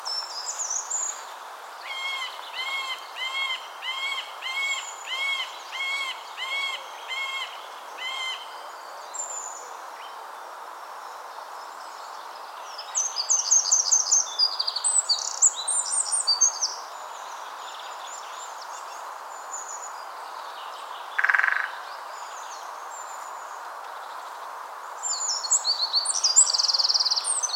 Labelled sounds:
Middle Spotted Woodpecker (Dendrocoptes medius)
- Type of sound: song
- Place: Hesse (near Frankfurt am Main), Darmstadt, Hessen, Germany
- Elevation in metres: 140
- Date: 2017-02-19 11:30